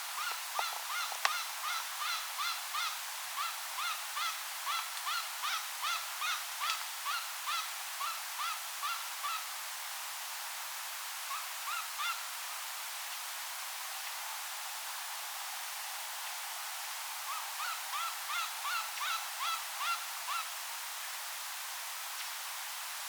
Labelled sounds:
Shelley's Greenbul (Arizelocichla masukuensis)
- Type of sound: call